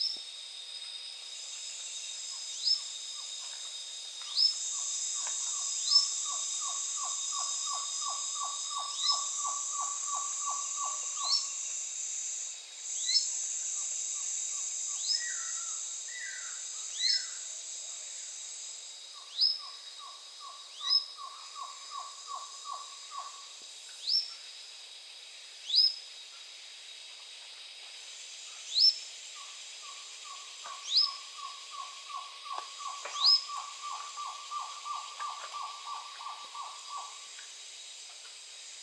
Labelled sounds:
Blue-crowned Manakin (Lepidothrix coronata)